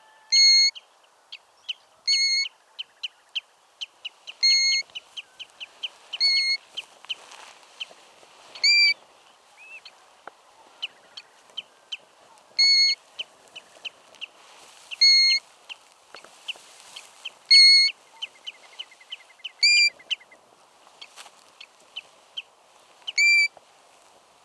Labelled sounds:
European Golden Plover (Pluvialis apricaria)
- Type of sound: alarm call